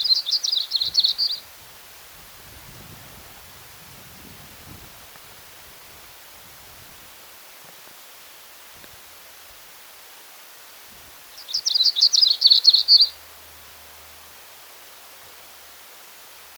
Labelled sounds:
Black-throated Grey Warbler (Setophaga nigrescens)
- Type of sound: song